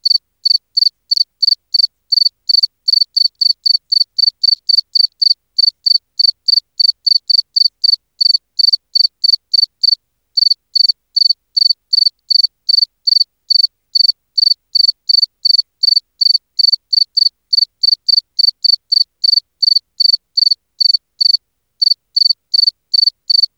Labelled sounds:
Two-spotted Cricket (Gryllus bimaculatus)
- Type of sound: calling song